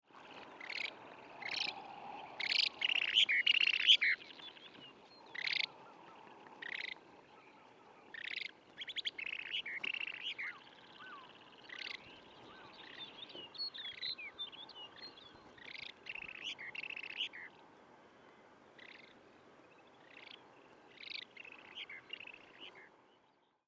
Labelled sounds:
Long-billed Dowitcher (Limnodromus scolopaceus)
- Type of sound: song
- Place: Barrow, North Slope Borough, Alaska, United States
- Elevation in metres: 0
- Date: 2017-06-10 22:42